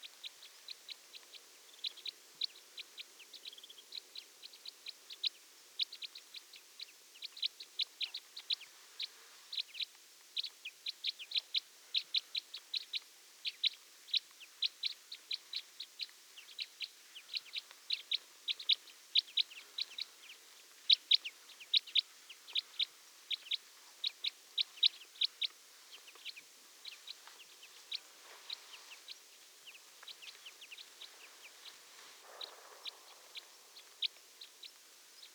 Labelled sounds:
Red Crossbill (Loxia curvirostra)
- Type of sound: call, flight call
- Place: Arrondissement de Carpentras (near Bédoin), Vaucluse, Provence-Alpes-Côte d'Azur, France
- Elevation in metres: 1800
- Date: 2021-11-20 09:00